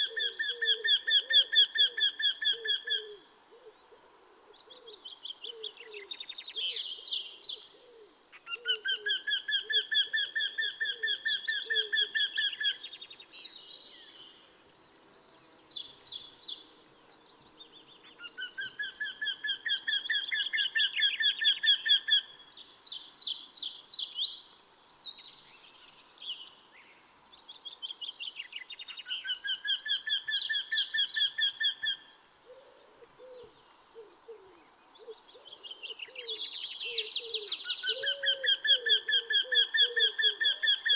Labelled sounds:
Eurasian Wryneck (Jynx torquilla)
- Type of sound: song